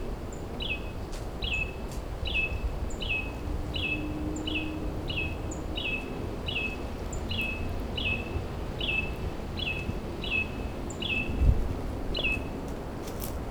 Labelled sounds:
Carolina Wren (Thryothorus ludovicianus)
- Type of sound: call
- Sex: male
- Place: Gainesville Hawthorne Trailhead Parking (near Gainesville), Alachua County, Florida, United States
- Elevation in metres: 40
- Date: 2024-02-24 14:00
- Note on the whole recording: Bird obscured by dense vegetation. Amplitude normalized to -1.0 dB